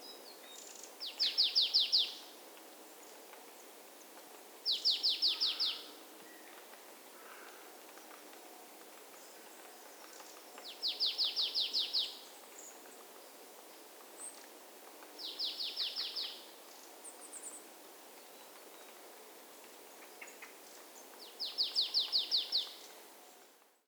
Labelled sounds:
Marsh Tit (Poecile palustris)
- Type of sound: song